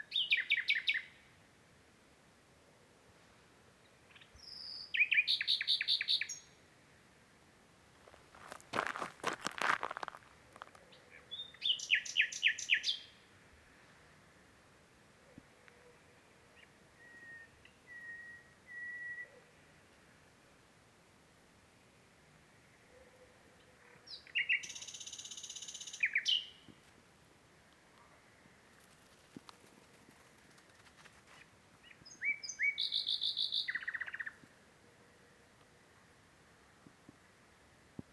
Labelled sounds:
Common Nightingale (Luscinia megarhynchos)
- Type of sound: song